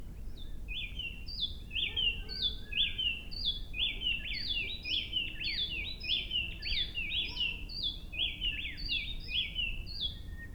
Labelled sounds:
Grey-breasted Wood Wren (Henicorhina leucophrys)
- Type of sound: song
- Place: Guasca, Cundinamarca. Reserva Biológica Encenillo, Colombia
- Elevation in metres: 3000
- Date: 2016-03-15 07:30